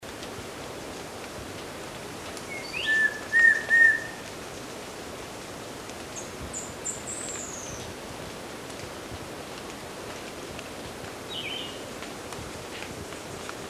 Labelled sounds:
White-bellied Antpitta (Grallaria hypoleuca)
- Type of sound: song
- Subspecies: castanea
- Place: Zamora-Chinchipe: Reserva Tapichalaca, near Q. Cristopher Parson, Ecuador
- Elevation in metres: 1935
- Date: 2004-02-10 06:07